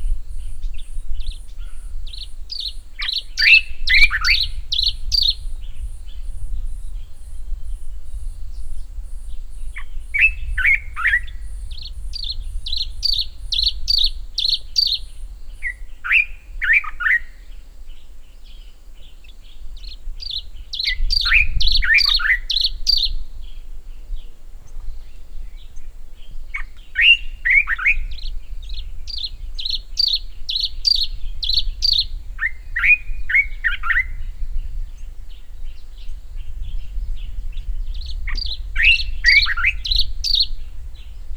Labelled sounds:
Long-billed Crombec (Sylvietta rufescens)
- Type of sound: song
- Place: Mpala Safari Lodge, South Africa
- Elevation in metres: 360
- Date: 2018-11-12 05:52